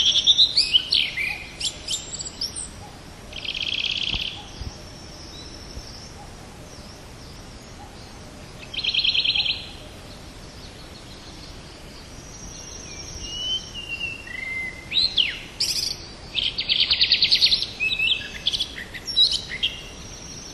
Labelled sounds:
White-throated Rock Thrush (Monticola gularis)
- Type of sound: song